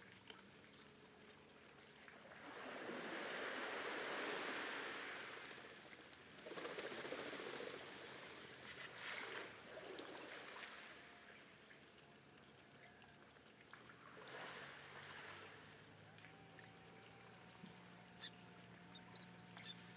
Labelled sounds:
Black Guillemot (Cepphus grylle)